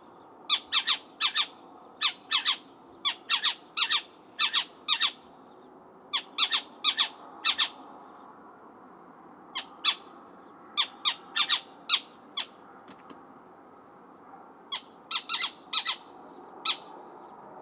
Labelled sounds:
Little Owl (Athene noctua)
- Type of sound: alarm call